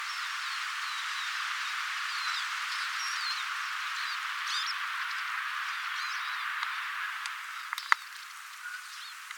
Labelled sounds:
Eurasian Siskin (Spinus spinus)
- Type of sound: call
- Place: Gedser, Kroghage, Denmark
- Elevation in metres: 3
- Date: 2017-11-04 07:27
- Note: Call of birds (flock) on migration. Filtering option 'high pass' used in Audacity. In addition, a volume increase applied